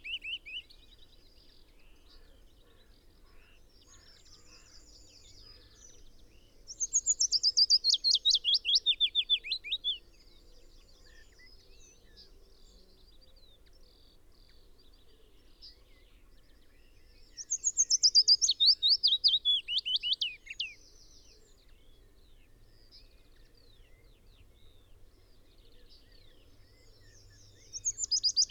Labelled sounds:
Willow Warbler (Phylloscopus trochilus)
- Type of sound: song